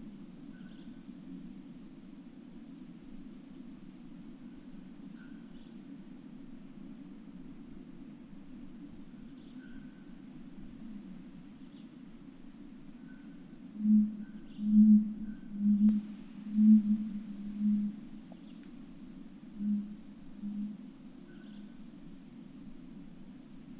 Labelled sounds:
Red-ruffed Fruitcrow (Pyroderus scutatus)
- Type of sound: song